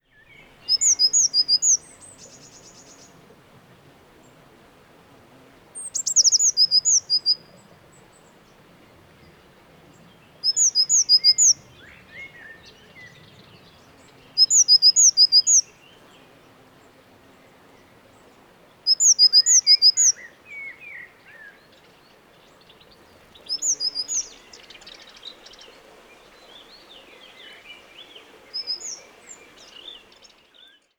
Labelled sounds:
Eurasian Blue Tit (Cyanistes caeruleus)
- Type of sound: song
- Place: Souel, Tarn, Occitanie, France
- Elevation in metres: 220
- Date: 2017-03-26 18:50